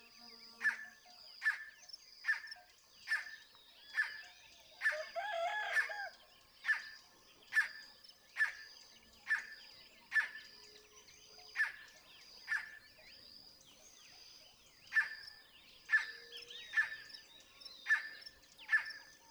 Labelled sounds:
Scarlet-throated Tanager (Compsothraupis loricata)
- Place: Potengi, Ceará, Brazil
- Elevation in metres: 550
- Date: 2021-01-12 05:30